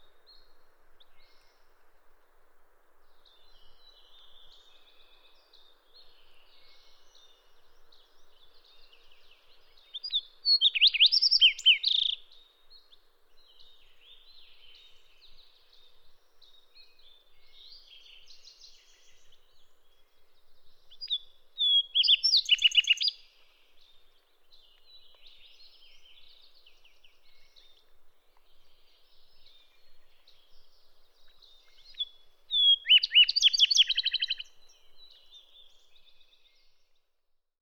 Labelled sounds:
Thick-billed Fox Sparrow (Passerella megarhyncha)
- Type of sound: song